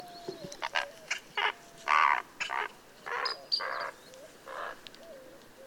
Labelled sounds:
Great Blue Heron (Ardea herodias)
- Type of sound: flight call
- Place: Unión Hidalgo, Juchitán de Zaragoza, Oaxaca, Mexico
- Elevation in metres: 10
- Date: 2021-02-18 08:00